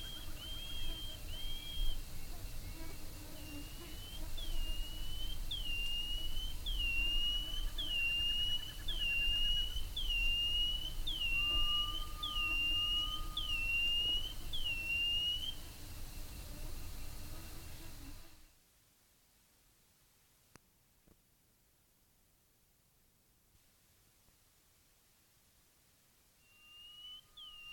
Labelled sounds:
Banded Antbird (Dichrozona cincta)